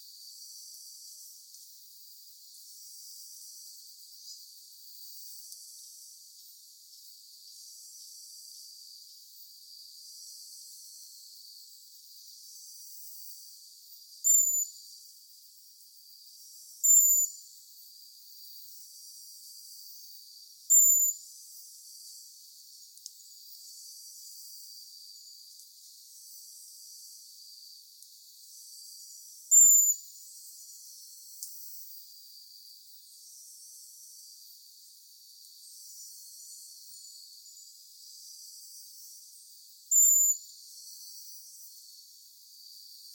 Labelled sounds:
Sulawesi Dwarf Kingfisher (Ceyx fallax)
- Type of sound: call